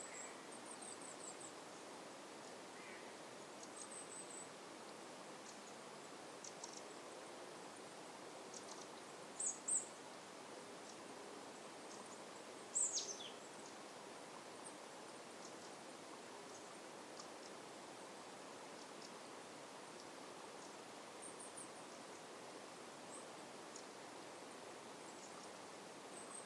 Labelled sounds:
Marsh Tit (Poecile palustris)